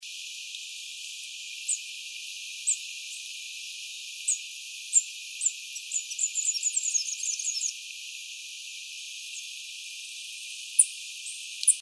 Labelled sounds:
Scrub Tanager (Stilpnia vitriolina)
- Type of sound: call, song
- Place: Finca Getsemani - Garzón, Huila, Colombia
- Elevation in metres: 1500
- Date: 2021-02-13 09:30